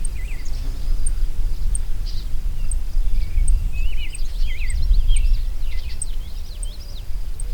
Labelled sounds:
Henslow's Sparrow (Centronyx henslowii)
- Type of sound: call
- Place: Michigan, Waterloo SRA, United States
- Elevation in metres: 250
- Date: 2008-07-08
- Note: Female near nest